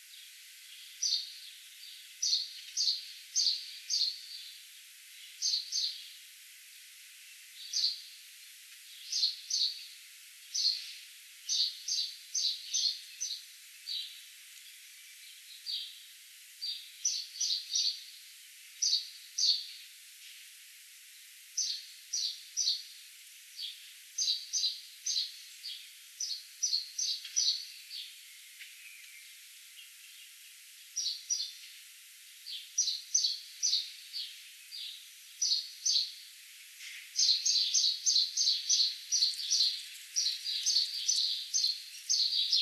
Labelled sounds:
House Sparrow (Passer domesticus)
- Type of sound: song